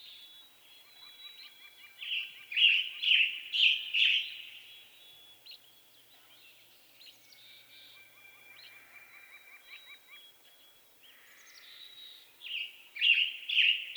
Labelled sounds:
Western Tanager (Piranga ludoviciana)
- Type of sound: song